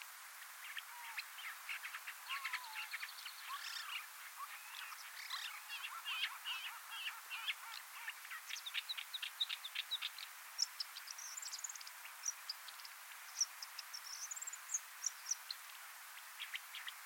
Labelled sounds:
Red-backed Shrike (Lanius collurio)
- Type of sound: song
- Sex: male
- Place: Comuna Sfântu Gheorghe, Județul Tulcea, Romania
- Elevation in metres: 0
- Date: 2016-05-03 11:00